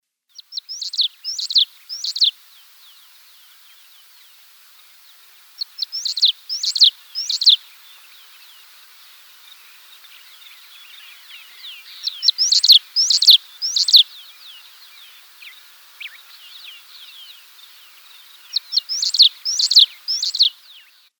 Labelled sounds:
Band-tailed Sierra Finch (Porphyrospiza alaudina)
- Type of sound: song
- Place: Lagunillas, cordillera de Santiago, Chile